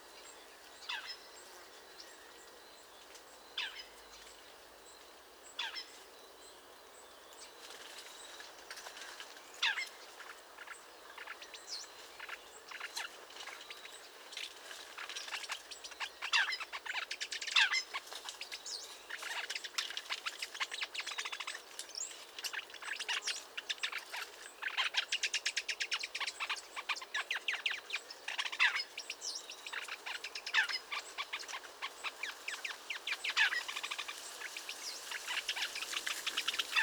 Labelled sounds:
White-throated Towhee (Melozone albicollis)
- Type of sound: call